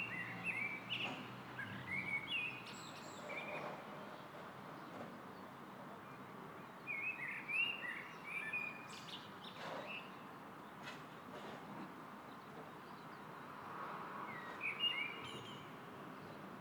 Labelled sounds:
Common Blackbird (Turdus merula)
- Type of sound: song